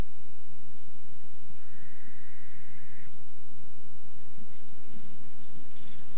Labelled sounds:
Western Barn Owl (Tyto alba)
- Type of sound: nocturnal flight call
- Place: Tacumshane, Wexford, County Wexford, Ireland
- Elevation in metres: 0
- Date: 2022-09-27 23:30